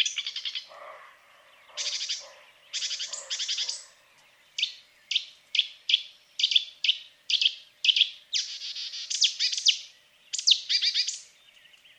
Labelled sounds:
Marsh Warbler (Acrocephalus palustris)
- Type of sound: song